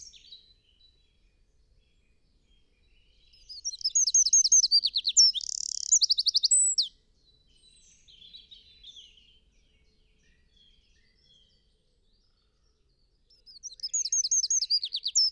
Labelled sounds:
Eurasian Wren (Troglodytes troglodytes)
- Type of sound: song